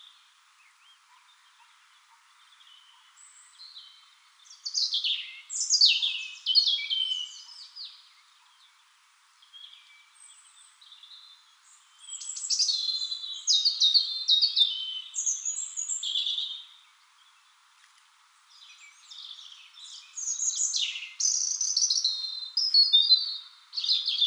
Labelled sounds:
European Robin (Erithacus rubecula)
- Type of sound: song